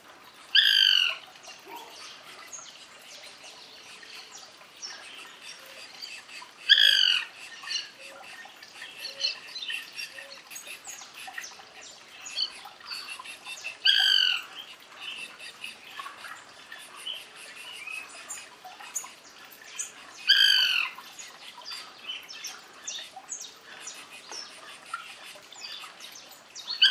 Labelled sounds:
White Woodpecker (Melanerpes candidus)
- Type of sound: alarm call
- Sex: female
- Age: adult
- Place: Reserva do Setor Sítio de Recreio Caraíbas-Goiânia, Goiás, Brazil
- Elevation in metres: 750
- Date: 2020-04-10 14:05